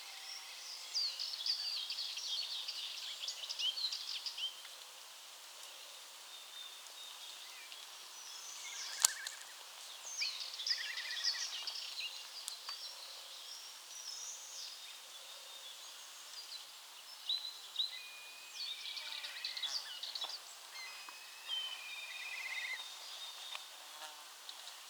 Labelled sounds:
Black Kite (Milvus migrans)
- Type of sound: flight call